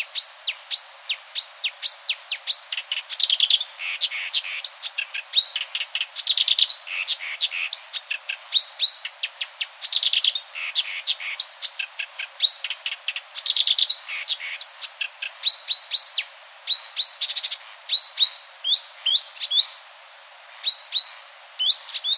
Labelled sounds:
Marsh Warbler (Acrocephalus palustris)